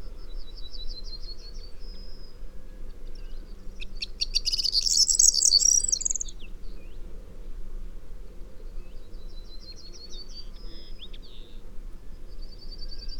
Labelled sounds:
Corn Bunting (Emberiza calandra)
- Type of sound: song